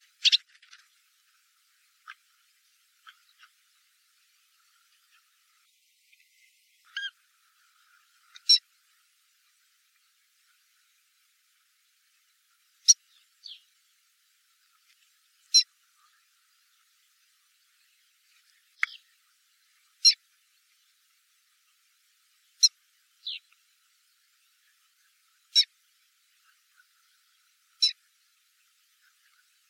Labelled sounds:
Rufous-necked Snowfinch (Pyrgilauda ruficollis)
- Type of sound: call
- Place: Xizang; near the Yellow River on the Tibetan Plateau, China
- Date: 2005-06-09
- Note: Previously published on AVoCet as AV4248. Certainty: seen. ID determined by: 100%. GPS: rough estimate. noise reduction